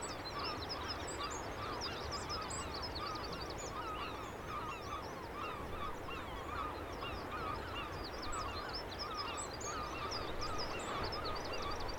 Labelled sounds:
European Herring Gull (Larus argentatus)